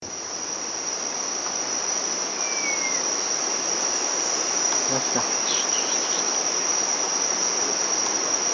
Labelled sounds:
Scaled Fruiteater (Ampelioides tschudii)
- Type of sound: song
- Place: Vereda Las Cumbres, PNN Tatamà, Apía, Risaralda, Colombia
- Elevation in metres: 2200
- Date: 2013-08-15 10:30